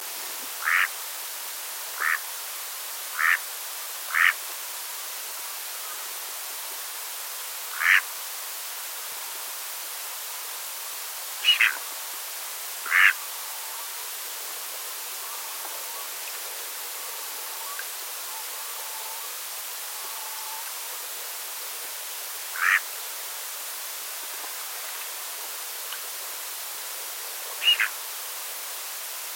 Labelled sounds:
Mallard (Anas platyrhynchos)
- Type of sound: flight call
- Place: Lomdammen, Longyearbyen, Svalbard, Norway
- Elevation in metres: 15
- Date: 2019-06-14 04:30